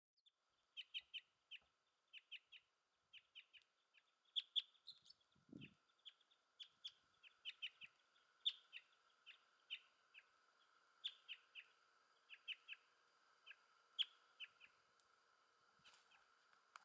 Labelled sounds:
Parrot Crossbill (Loxia pytyopsittacus)
- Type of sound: call
- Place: Gotland, Gotlands län, Sweden
- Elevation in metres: 20
- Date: 2024-01-30 15:00